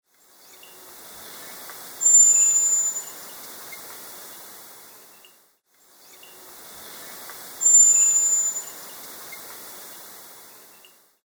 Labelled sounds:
Barred Fruiteater (Pipreola arcuata)
- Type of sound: song
- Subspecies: arcuata
- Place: Esmeraldas: Cayapachupa, Cordillera de Toisán, Cotacachi-Cayapas Ecological Reserve, Ecuador
- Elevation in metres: 3200